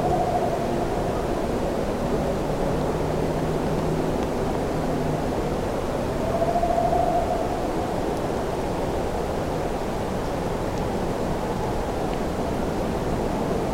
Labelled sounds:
Tawny Owl (Strix aluco)
- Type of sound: song